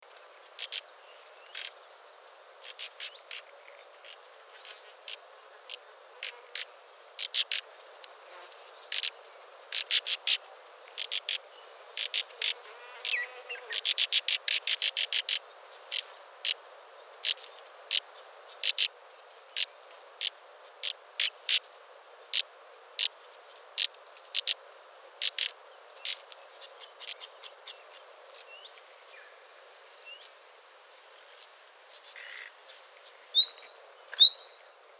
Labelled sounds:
Common Nightingale (Luscinia megarhynchos)
- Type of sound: begging call, call
- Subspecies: megarhynchos
- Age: adult, juvenile
- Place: Forêt Domaniale des Trois Pignons (near Arbonne-la-Forêt), Seine-et-Marne, Île-de-France, France
- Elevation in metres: 70
- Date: 2004-07-05 10:00
- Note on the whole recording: First, juvenile begging calls. And after, starting at 0:38, an adult, classic calls